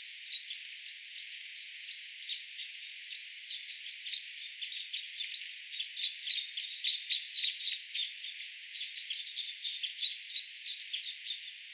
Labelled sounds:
Red Crossbill (Loxia curvirostra)
- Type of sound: song